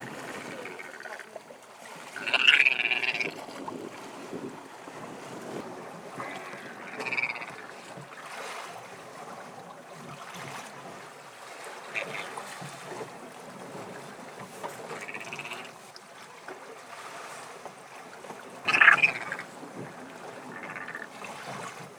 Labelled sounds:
Wandering Albatross (Diomedea exulans)
- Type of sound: call
- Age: adult
- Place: Near Brown's sea mount, Tasman Sea, Australia
- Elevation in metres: -510
- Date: 2018-10-13 11:30
- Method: in the hand
- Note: Pelagic. Gibson's Albatross (D. antipodensis gibsoni). On water beside the boat